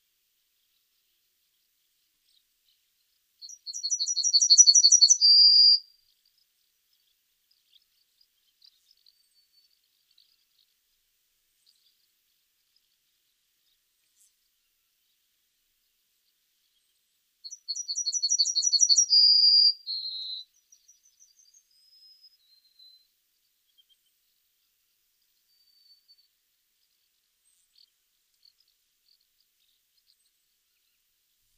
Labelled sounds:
Yellowhammer (Emberiza citrinella)
- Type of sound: song